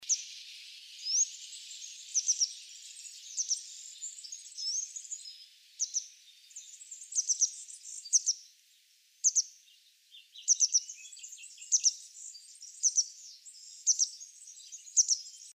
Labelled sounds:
Grey Wagtail (Motacilla cinerea)
- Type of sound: flight call
- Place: Esparreguera, riu Llobregat, Catalonia, Spain
- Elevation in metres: 70
- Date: 2013-04-19 06:30